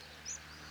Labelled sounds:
Water Pipit (Anthus spinoletta)
- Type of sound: flight call
- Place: Arrondissement de Montpellier (near Sète), Hérault, Occitanie, France
- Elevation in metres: 50
- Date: 2023-04-23 08:00